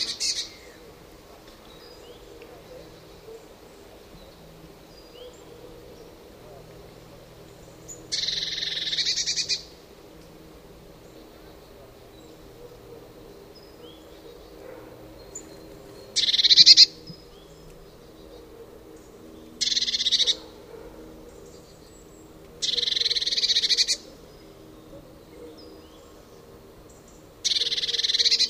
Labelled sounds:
Eurasian Blue Tit (Cyanistes caeruleus)
- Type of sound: call